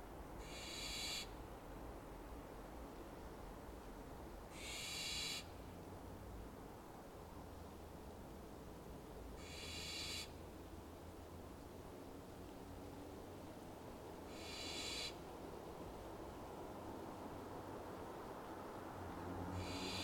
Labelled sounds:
Western Barn Owl (Tyto alba)